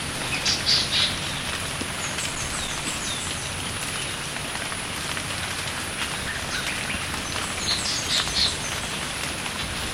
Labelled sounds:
Pin-striped Tit-Babbler (Mixornis gularis)
- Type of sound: call
- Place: Central Catchment Nature Reserve, Singapore
- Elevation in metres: 60
- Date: 2013-08-12 09:30